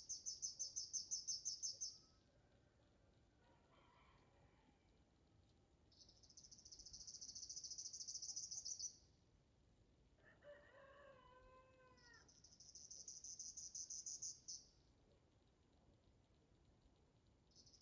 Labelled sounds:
Cyprus Wheatear (Oenanthe cypriaca)
- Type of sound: song